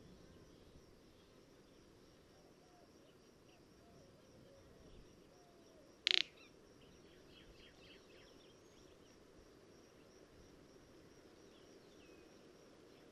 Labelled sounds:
Greater Roadrunner (Geococcyx californianus)
- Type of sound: bill rattle